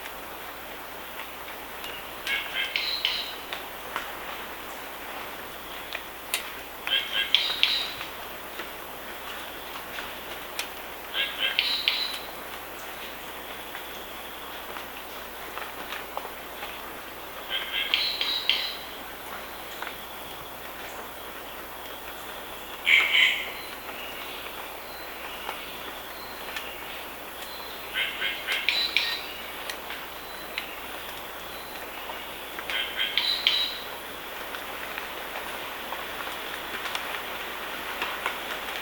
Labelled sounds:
Inca Jay (Cyanocorax yncas)